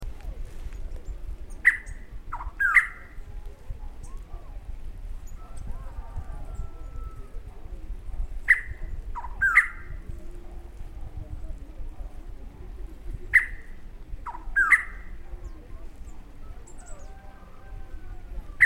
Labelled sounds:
Rusty-cheeked Scimitar Babbler (Erythrogenys erythrogenys)
- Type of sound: call
- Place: Sarahan, Shimla, Himachal Pradesh, India
- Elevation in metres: 2200
- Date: 2012-12-20 16:00